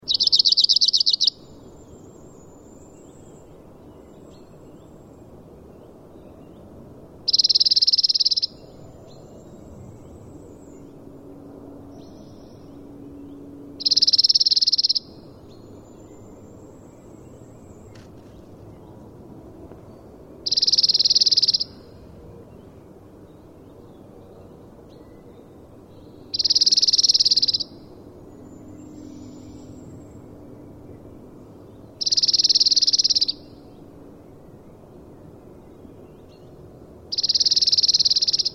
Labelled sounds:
Cirl Bunting (Emberiza cirlus)
- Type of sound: song
- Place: Vinya nova, Collbató, Catalunya, Spain
- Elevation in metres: 420
- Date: 2016-04-02 08:18
- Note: same bird as XC310541